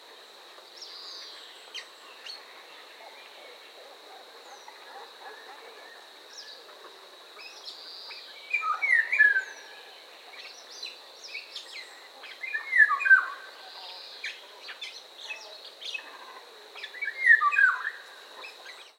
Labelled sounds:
Eurasian Golden Oriole (Oriolus oriolus)
- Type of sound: song